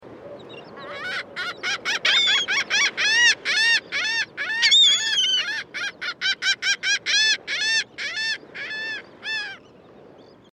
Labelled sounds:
Laughing Gull (Leucophaeus atricilla)
- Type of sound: call
- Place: Treasure Island, Pinellas County, Florida, United States
- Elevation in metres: 0
- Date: 2016-08-27 12:00